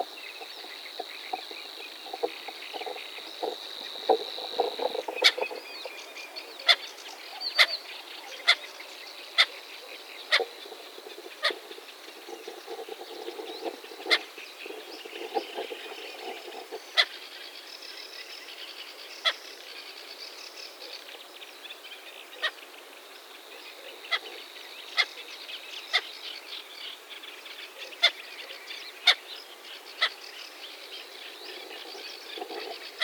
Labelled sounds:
Black-headed Gull (Chroicocephalus ridibundus)